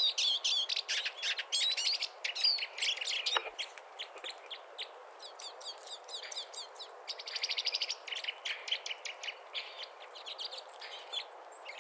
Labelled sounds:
Two-barred Crossbill (Loxia leucoptera)
- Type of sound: song